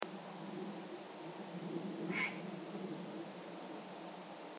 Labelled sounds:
Grey Heron (Ardea cinerea)
- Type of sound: nocturnal flight call
- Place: Otegem, Belgium
- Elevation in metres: 30
- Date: 2023-04-06 00:10
- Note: Amplified (15dB) and High Pass Filter